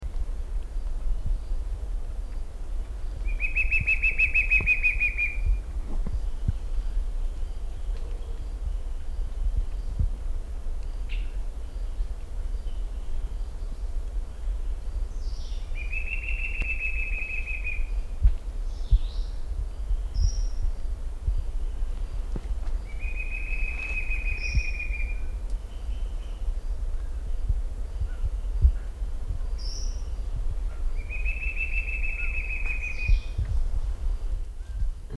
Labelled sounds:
East Amazonian Fire-eye (Pyriglena leuconota)
- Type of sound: song
- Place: El Limo, Loja, Ecuador
- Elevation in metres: 901
- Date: 2005-05-22 11:00